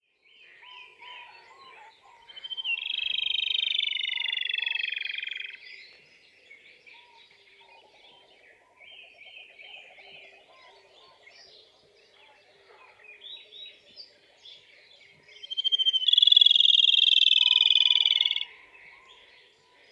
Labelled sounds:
Rufous-tailed Robin (Larvivora sibilans)
- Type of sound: call, song
- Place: Muraviovka Park, Russian Federation
- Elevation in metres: 120
- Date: 2016-05-13 04:21